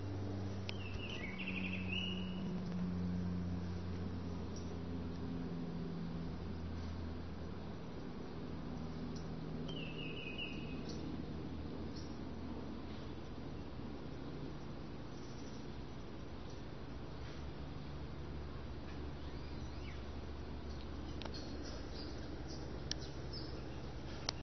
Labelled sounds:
Baltimore Oriole (Icterus galbula)